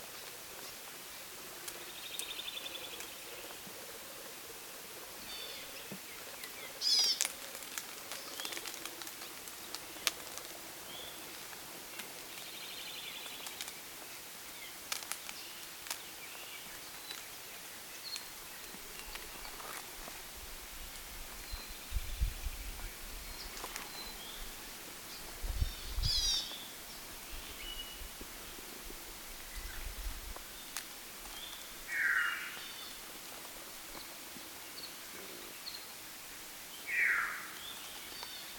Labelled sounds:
Hawaii Creeper (Loxops mana)
- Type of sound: song
- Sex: male
- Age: adult
- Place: plr55, Kipuka Ahiu, Powerline Road, Hawaii County, Hawaii, United States
- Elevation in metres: 1800
- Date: 2022-08-29 15:00